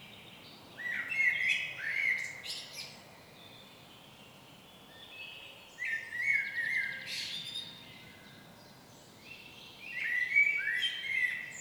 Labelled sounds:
Common Blackbird (Turdus merula)
- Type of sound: song